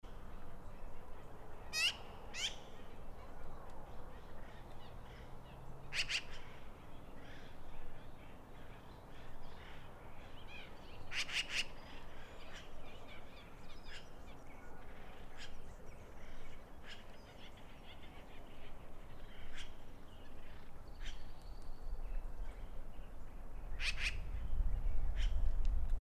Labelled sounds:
Yellow-billed Magpie (Pica nuttalli)
- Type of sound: call
- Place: Los Alamos, Santa Barbara County, California, United States
- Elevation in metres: 260
- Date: 2014-02-07 12:00